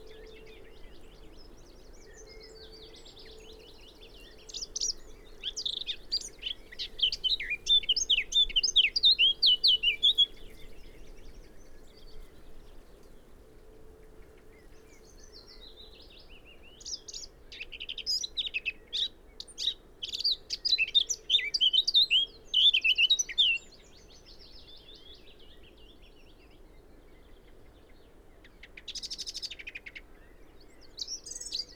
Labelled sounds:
Eurasian Blackcap (Sylvia atricapilla)
- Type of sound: song